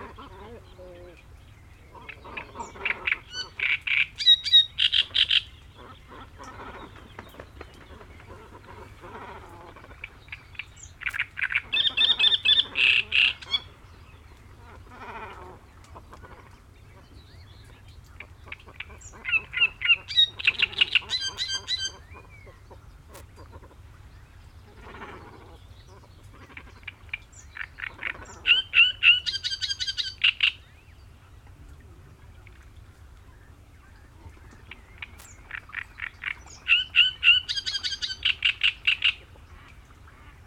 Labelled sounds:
Great Reed Warbler (Acrocephalus arundinaceus)
- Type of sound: song